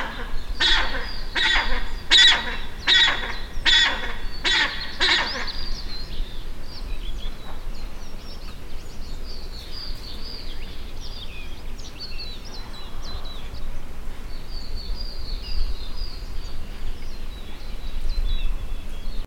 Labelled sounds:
Brown Eared Pheasant (Crossoptilon mantchuricum)
- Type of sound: song